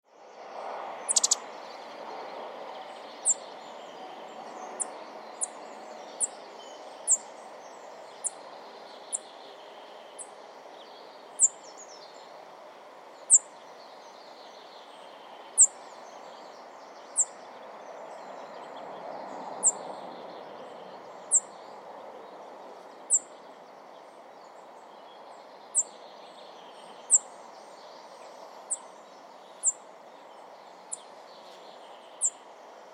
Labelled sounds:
Cirl Bunting (Emberiza cirlus)
- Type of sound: call
- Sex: male
- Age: adult
- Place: Seixiños, O Carballal, Santiago de Compostela, Galicia, Spain
- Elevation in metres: 380
- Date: 2023-04-10 12:30
- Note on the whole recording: HPF 1500 Hz